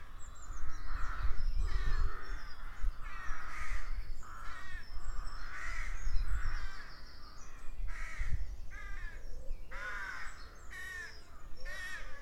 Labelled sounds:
Rook (Corvus frugilegus)
- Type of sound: call
- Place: Great Britain (near Over Haddon), Derbyshire, England, United Kingdom
- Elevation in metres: 240
- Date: 2021-05-09 07:30